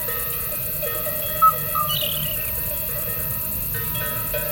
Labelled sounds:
Water Rail (Rallus aquaticus)
- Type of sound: nocturnal flight call
- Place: Sare, Pyrénées-Atlantiques, Nouvelle-Aquitaine, France
- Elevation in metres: 440
- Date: 2021-09-01 22:35